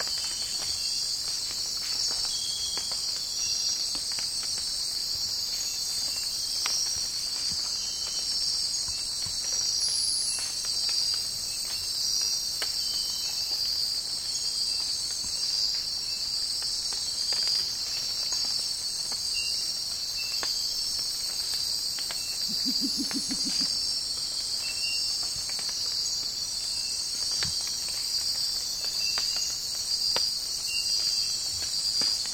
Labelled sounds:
Spectacled Owl (Pulsatrix perspicillata)